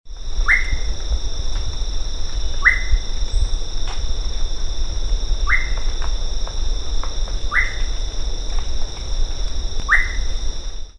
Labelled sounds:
Short-tailed Antthrush (Chamaeza campanisona)
- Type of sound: call
- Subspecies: olivacea
- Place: Above Cirialo, Cusco, Peru
- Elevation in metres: 1850
- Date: 2009-03-31 15:00
- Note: After human imitation (of song)